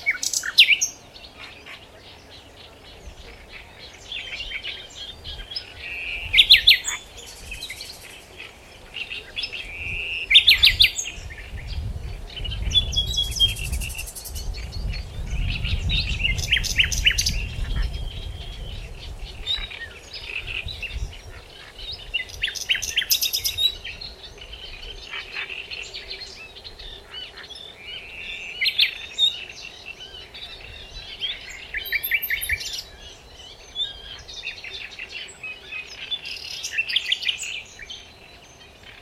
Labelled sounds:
Common Nightingale (Luscinia megarhynchos)
- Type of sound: song